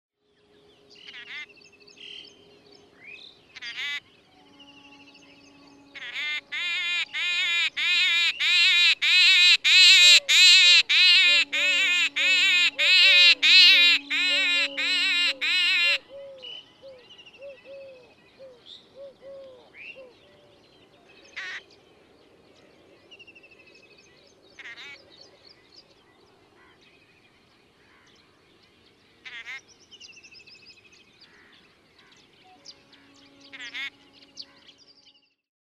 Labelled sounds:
Large Grey Babbler (Argya malcolmi)